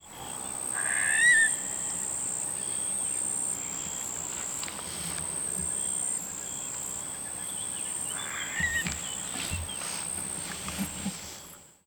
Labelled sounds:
Eurasian Curlew (Numenius arquata)
- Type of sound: flight call
- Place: Porto Mantovano, Province of Mantua, Lombardy, Italy
- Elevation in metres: 20
- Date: 2019-08-04 20:00
- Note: Audio file extract from video (canon eos 5MKIII + microphone Sennheiser Mke400)